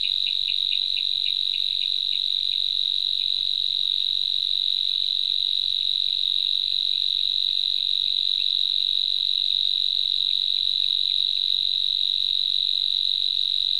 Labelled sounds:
Savi's Warbler (Locustella luscinioides)
- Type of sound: song